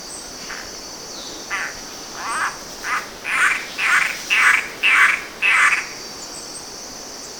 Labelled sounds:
Broad-billed Roller (Eurystomus glaucurus)
- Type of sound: song
- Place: Pemba North, Ngezi Forest edge, Tanzania
- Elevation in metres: 35
- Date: 2021-01-15 09:31